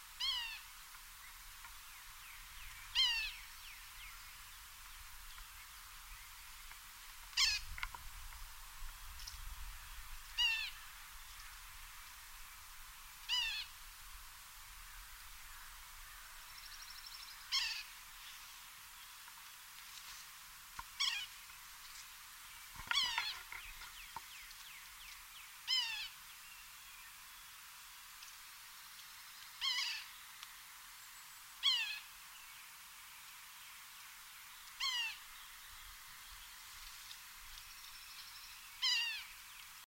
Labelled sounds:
Yellow-bellied Sapsucker (Sphyrapicus varius)
- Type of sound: call